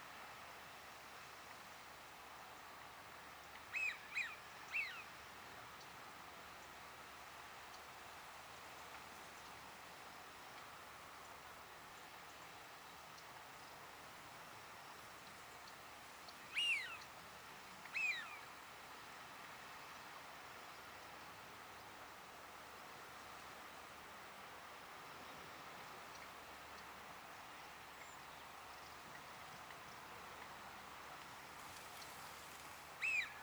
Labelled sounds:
Eurasian Wigeon (Mareca penelope)
- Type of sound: call